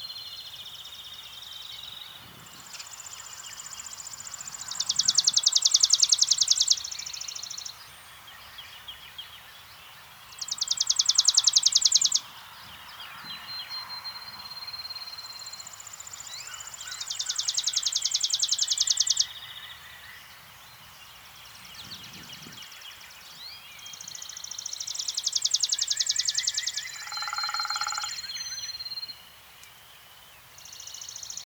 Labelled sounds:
Chipping Sparrow (Spizella passerina)
- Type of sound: song